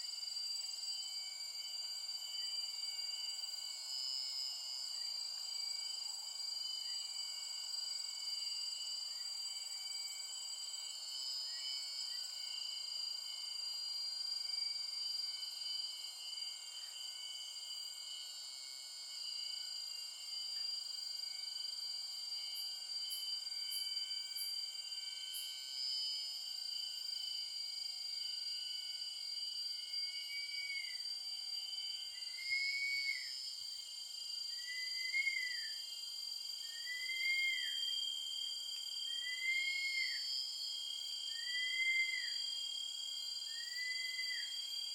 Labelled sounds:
Crested Partridge (Rollulus rouloul)
- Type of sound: call